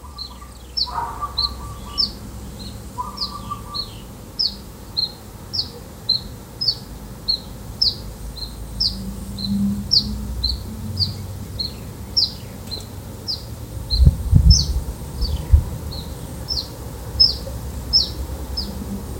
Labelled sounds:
Brown-throated Sunbird (Anthreptes malacensis)
- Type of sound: song
- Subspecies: malacensis
- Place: Stapok area of Batu Kawa, Bahagian Kuching, Sarawak, Malaysia
- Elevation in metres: 20
- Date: 2018-11-28 13:09
- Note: Raw recording of probably a single specimen calling from somewhere near the undergrowth